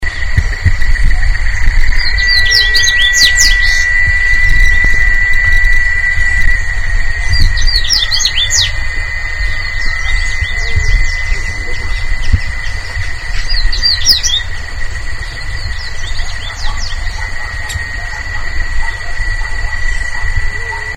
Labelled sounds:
Yellow-bellied Seedeater (Sporophila nigricollis)
- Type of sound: song
- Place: Municipio de Pandi (cundinamarca)_4° 11' 39'' N, 74°29' 26'', Colombia
- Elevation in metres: 850
- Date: 2009-08-21 08:00